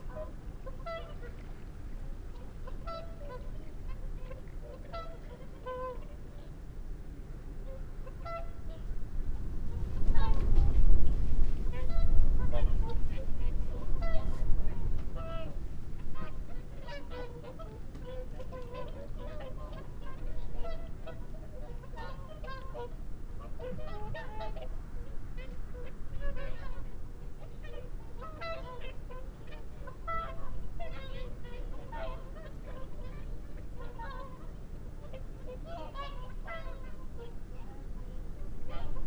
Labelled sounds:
Whooper Swan (Cygnus cygnus)